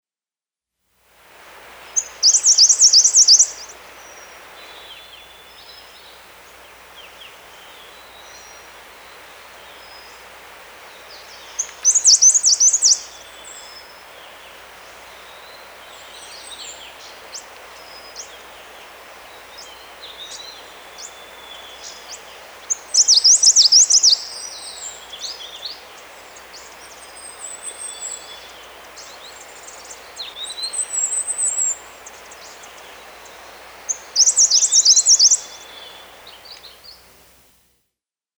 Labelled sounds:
Blyth's Leaf Warbler (Phylloscopus reguloides)
- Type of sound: song
- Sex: male
- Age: adult
- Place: Zigkizur camp, lower Apsuwa valley, Sankhuwasabha (near Yaphu), Koshi, Eastern Development Region, Nepal
- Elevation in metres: 2300
- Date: 1990-04-01 07:00
- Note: I identified the background Pteruthius song based on its match to Blyth's SB on XC from Arunachal Pradesh, but this must be very close to a zone of overlap with Himalayan